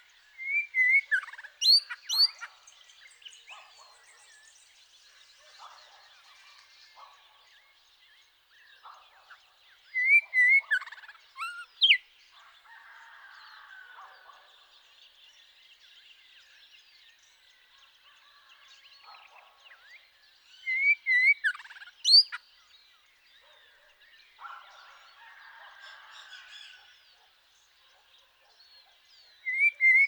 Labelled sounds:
Blue Mockingbird (Melanotis caerulescens)
- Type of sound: song
- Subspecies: caerulescens
- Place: Oaxaca, San Augustin Etla, terreno de Golf, Mexico
- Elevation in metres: 1700
- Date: 2020-05-18 07:00
- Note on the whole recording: wildtronics mono amplified tascam DR05 dog bark and Chickens